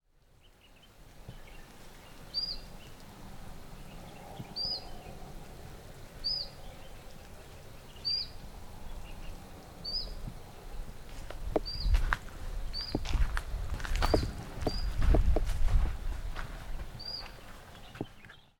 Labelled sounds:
Common Chiffchaff (Phylloscopus collybita)
- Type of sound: call
- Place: Al Gharbia, Abu Dhabi, United Arab Emirates
- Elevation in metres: 40
- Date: 2022-01-08 13:00
- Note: Calling bird from gum tree in orchard; not seen. Gaps between two calls shortened by 1-2s to remove worst of distracting footsteps